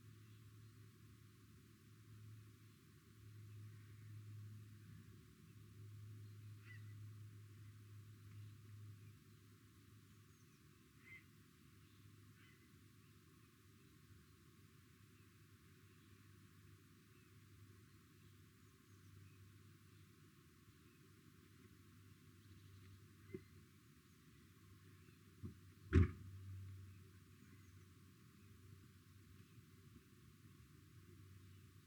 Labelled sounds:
Common Chaffinch (Fringilla coelebs)